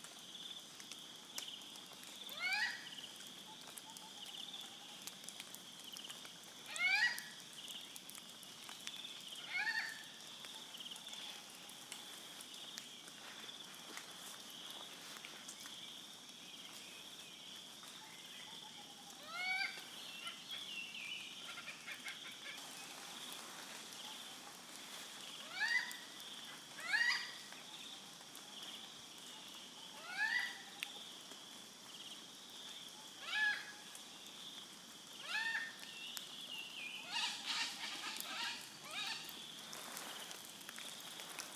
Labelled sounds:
Malabar Pied Hornbill (Anthracoceros coronatus)
- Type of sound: call